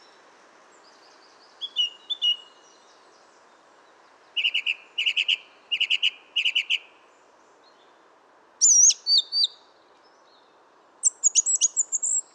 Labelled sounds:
Song Thrush (Turdus philomelos)
- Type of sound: song